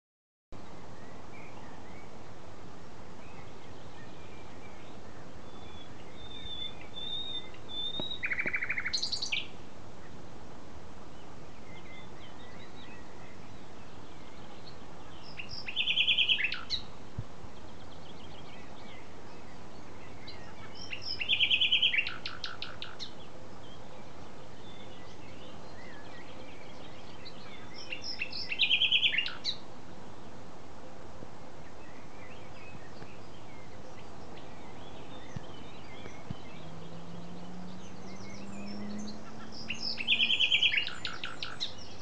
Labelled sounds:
Common Nightingale (Luscinia megarhynchos)
- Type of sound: song
- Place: Cowpen Bewley Woodland Park, Cleveland, UK, United Kingdom
- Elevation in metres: 7
- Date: 2012-05-20 19:30